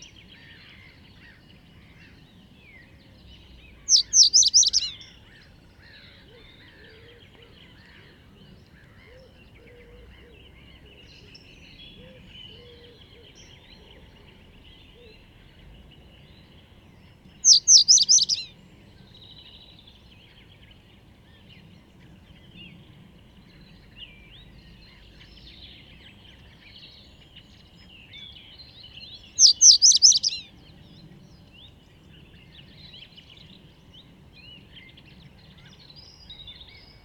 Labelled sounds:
Common Reed Bunting (Emberiza schoeniclus)
- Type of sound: song